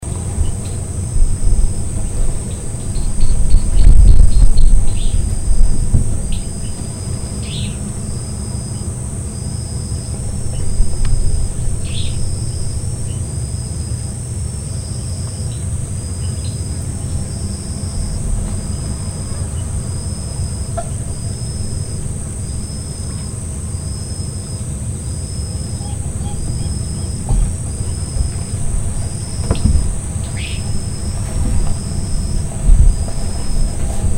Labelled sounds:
Pied Water Tyrant (Fluvicola pica)
- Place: Arauca, Laguna Rodriguera, Colombia
- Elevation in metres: 100
- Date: 2012-06-05 09:36